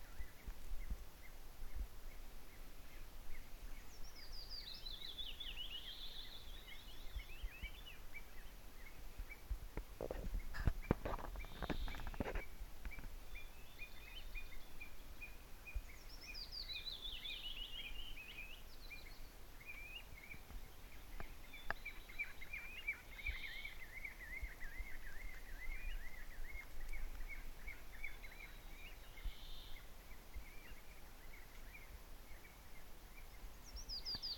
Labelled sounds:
Common Ringed Plover (Charadrius hiaticula)